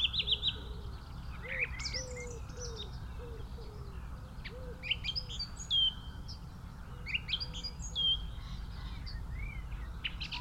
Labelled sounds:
Song Thrush (Turdus philomelos)
- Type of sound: song